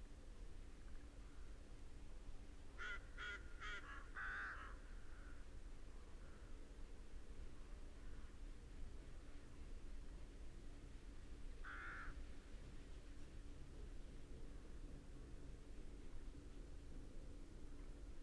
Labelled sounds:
Rook (Corvus frugilegus)